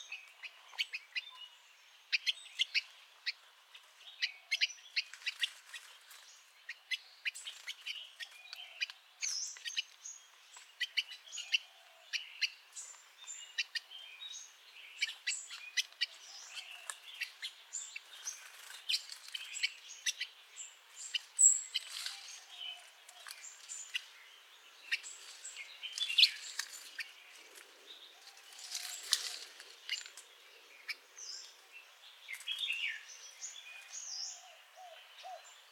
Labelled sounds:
Blue-winged Minla (Actinodura cyanouroptera)
- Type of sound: call
- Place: Pak Sha O, Sai Kung District, New Territories, Hong Kong, China
- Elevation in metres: 70
- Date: 2021-11-28 07:30
- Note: Flock of 4 birds foraging in evergreen broadleaf secondary woodland. Normalised, 8dB NR, 12dB LP 5kHz. Although likely A. c. wingatei, birds in HK are derived from ex-captive individuals and thus the ssp is uncertain